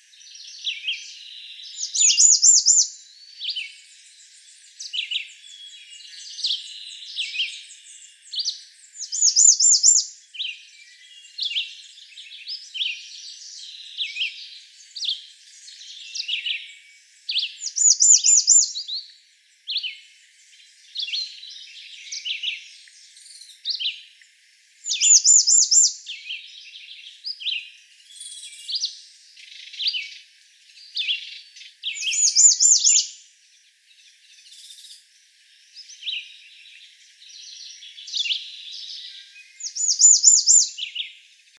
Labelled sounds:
American Redstart (Setophaga ruticilla)
- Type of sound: song